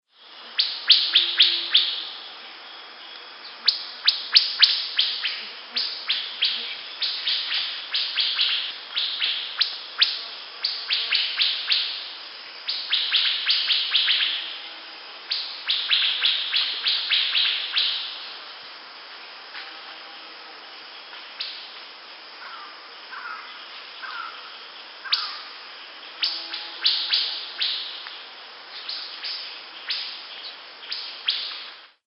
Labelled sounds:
Joyful Greenbul (Chlorocichla laetissima)
- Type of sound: call
- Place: Zimmerman Plot, Kakamega Forest, Kenya
- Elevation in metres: 1625
- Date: 2012-02-28 10:30